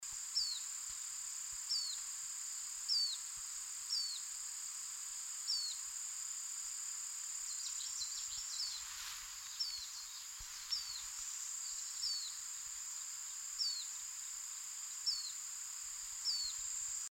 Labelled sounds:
Black Phoebe (Sayornis nigricans)
- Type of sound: song
- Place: Lake Patagonia, Santa Cruz County, Arizona, United States
- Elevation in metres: 1200
- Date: 2016-08-20 07:30